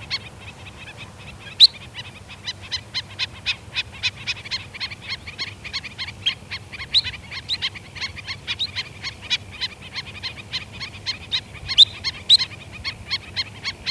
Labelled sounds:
Wilson's Plover (Charadrius wilsonia)
- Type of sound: call